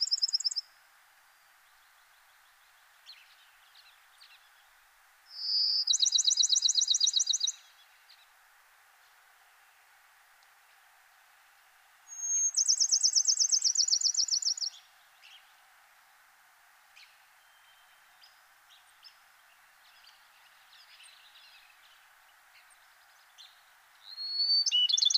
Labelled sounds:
Bachman's Sparrow (Peucaea aestivalis)
- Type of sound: song